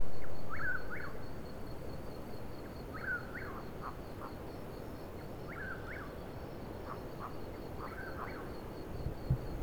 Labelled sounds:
Chuck-will's-widow (Antrostomus carolinensis)
- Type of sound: alarm call, call, song
- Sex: male
- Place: Cache, Comanche County, Oklahoma, United States
- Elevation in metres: 500
- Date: 2023-08-05 21:00
- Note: Two birds: one calling/singing and one grunting closer by